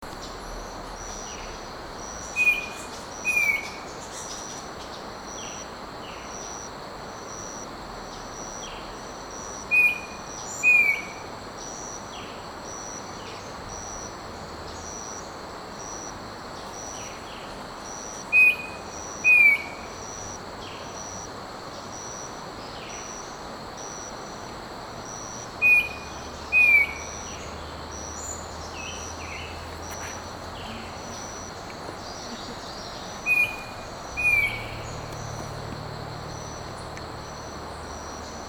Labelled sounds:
Chestnut-backed Antbird (Poliocrania exsul)
- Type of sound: call
- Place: Reserva Biológica Tirimbina, Sarapiquí, Heredia, Costa Rica
- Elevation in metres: 160
- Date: 2017-11-06 07:30